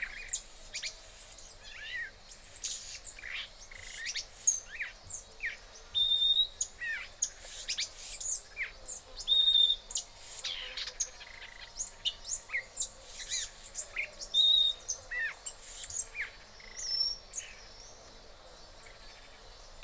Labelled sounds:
Violaceous Euphonia (Euphonia violacea)
- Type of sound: song